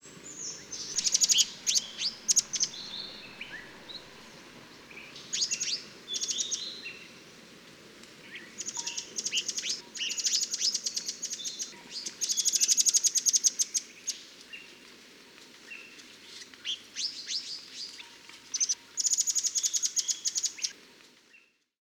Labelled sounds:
Yellow-billed Nuthatch (Sitta solangiae)
- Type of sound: call
- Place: Mang Canh, Kon Tum Province, Vietnam
- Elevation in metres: 1200
- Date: 2013-01-09 14:43